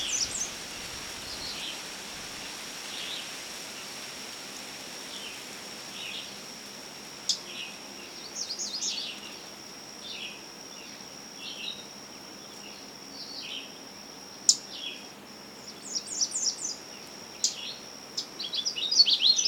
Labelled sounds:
Canada Warbler (Cardellina canadensis)